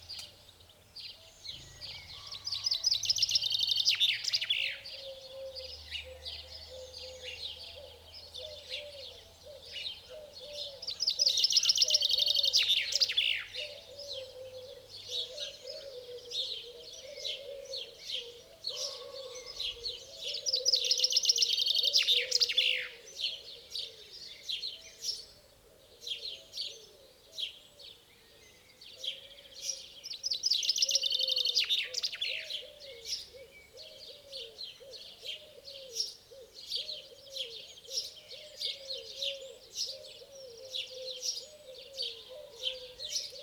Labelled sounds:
Common Chaffinch (Fringilla coelebs)
- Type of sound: song
- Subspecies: coelebs
- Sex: male
- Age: adult
- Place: Ryedale District, (near Helperthorpe), North Yorkshire, England, United Kingdom
- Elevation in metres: 80
- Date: 2020-04-25 06:05
- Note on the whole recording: Chaffinch song ... Rode lavaliers through pre-amp to Olympus LS 14 ... not filtered ... background noise ... mics clipped to a bag ... taken from extended recording